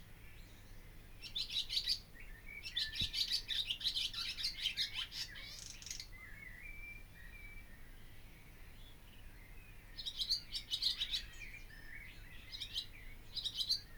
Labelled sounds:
Barn Swallow (Hirundo rustica)
- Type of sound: song